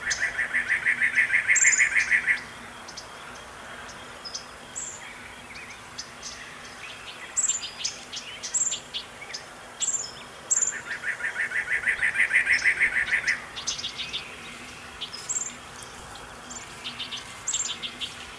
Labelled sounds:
Cactus Wren (Campylorhynchus brunneicapillus)
- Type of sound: song